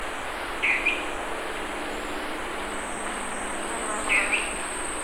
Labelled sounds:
Dwarf Tyrant-Manakin (Tyranneutes stolzmanni)
- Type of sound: song
- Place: Gavilan road, Amazonas 100 -, Venezuela
- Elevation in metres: 150
- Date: 1997-03-28 10:30